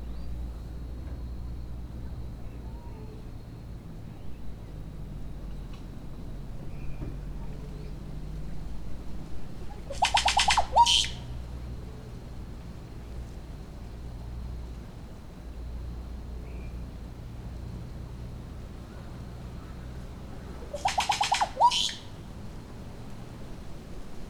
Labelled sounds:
Dusky-green Oropendola (Psarocolius atrovirens)
- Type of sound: song